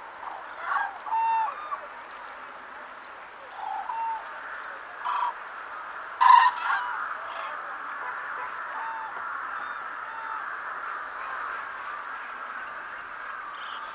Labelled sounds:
Black-necked Crane (Grus nigricollis)
- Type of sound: flight call